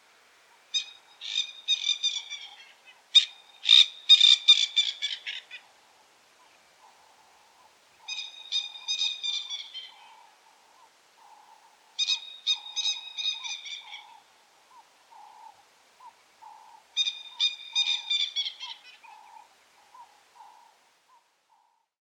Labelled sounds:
Coqui Francolin (Campocolinus coqui)
- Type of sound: song